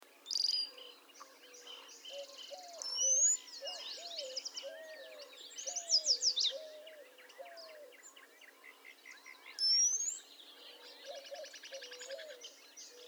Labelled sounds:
Brown-headed Cowbird (Molothrus ater)
- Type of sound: call, song
- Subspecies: obscurus
- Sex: male
- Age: adult
- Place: Whitewater Draw WA, near McNeal, Cochise Co, Arizona, United States
- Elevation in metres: 1200
- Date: 2020-05-10 05:54
- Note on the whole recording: single male cowbird, no other cowbirds in sight, vocalizing from the dead branches of a 10 m willow tree in a riparian clump; took off at 3:20, but (apparently the same bird) returned shortly thereafter and continued (interval shortened at 3:22 by 11 seconds)